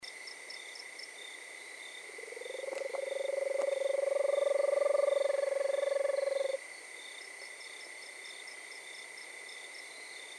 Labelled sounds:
Eastern Screech Owl (Megascops asio)
- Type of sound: song
- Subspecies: mccallii
- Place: Edinburg, Hidalgo, Texas, United States
- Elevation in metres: 20
- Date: 2013-11-14 23:30